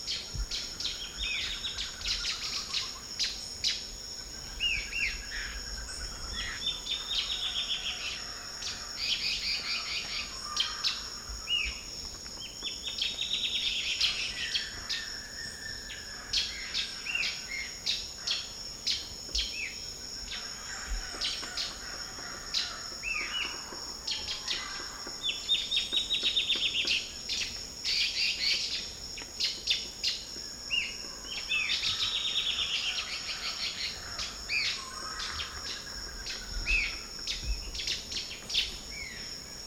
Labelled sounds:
Black-chinned Antbird (Hypocnemoides melanopogon)